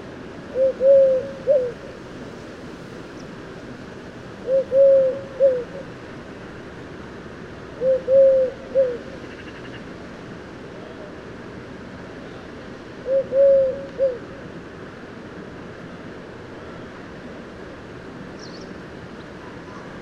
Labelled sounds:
Eurasian Collared Dove (Streptopelia decaocto)
- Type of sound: song